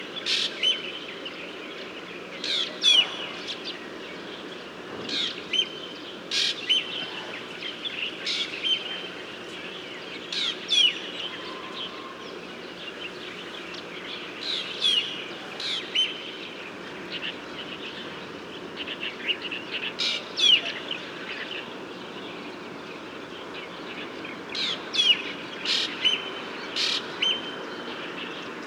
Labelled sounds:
Black Drongo (Dicrurus macrocercus)
- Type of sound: song
- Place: Jiji Wuchang Temple, Taiwan
- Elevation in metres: 240
- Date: 2020-10-21 07:30